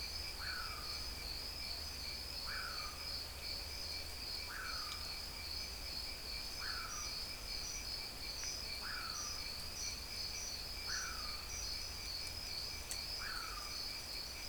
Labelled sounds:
Ocellated Poorwill (Nyctiphrynus ocellatus)
- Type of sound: song